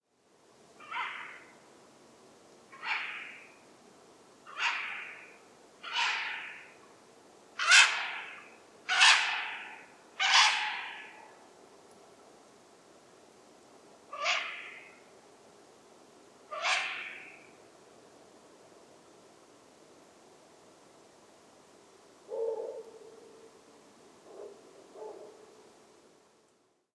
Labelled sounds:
Ural Owl (Strix uralensis)
- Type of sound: call, song
- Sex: female, male
- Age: adult
- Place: Bullmark, Umeå Municipality, Västerbotten County, Sweden
- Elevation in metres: 70
- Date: 2022-11-17 06:30